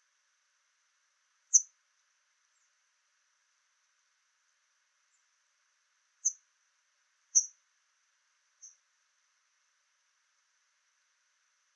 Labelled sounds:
White-throated Dipper (Cinclus cinclus)